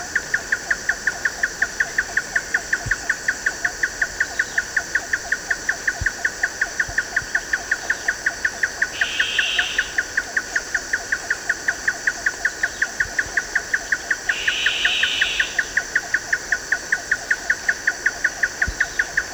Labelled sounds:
Bornean Barbet (Psilopogon eximius)
- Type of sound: song